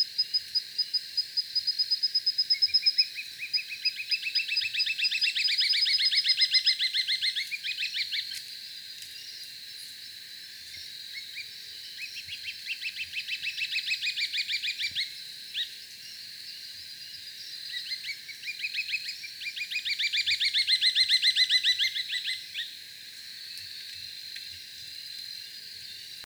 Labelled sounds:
Planalto Woodcreeper (Dendrocolaptes platyrostris)
- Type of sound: song